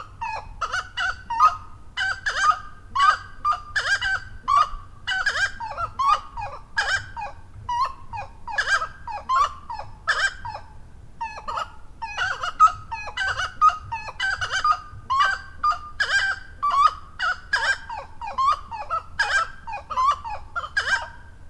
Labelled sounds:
Grey-cowled Wood Rail (Aramides cajaneus)
- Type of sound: song